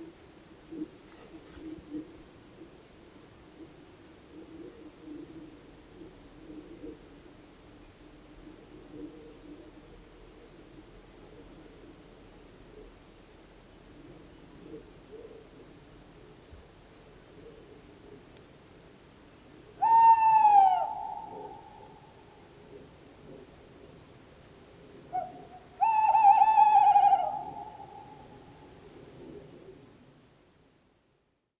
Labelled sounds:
Tawny Owl (Strix aluco)
- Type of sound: song